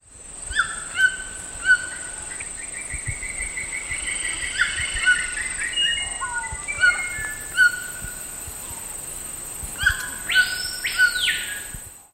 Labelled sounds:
White-throated Toucan (Ramphastos tucanus)
- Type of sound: song
- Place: Rio Grande forest reserve, Bolívar, Venezuela
- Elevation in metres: 160
- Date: 2012-05-11 00:00